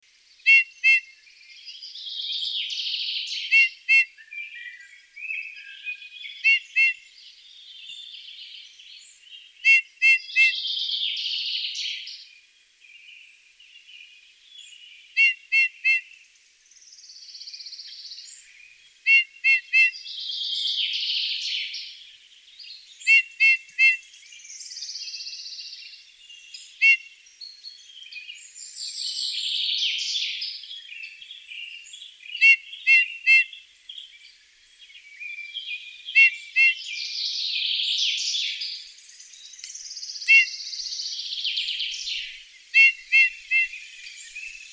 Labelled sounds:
Eurasian Bullfinch (Pyrrhula pyrrhula)
- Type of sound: call
- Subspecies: pyrrhula
- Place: Gmina Białowieża, hajnowski, podlaskie, Poland
- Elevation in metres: 160
- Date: 2015-05-21 16:00